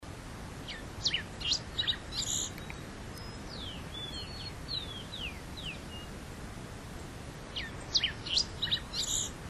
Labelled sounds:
Rufous-breasted Warbling Finch (Poospiza rubecula)
- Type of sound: song
- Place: Bosque de Zarate, Lima, Peru
- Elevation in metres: 2900
- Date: 2006-05-26 15:00
- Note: Basic song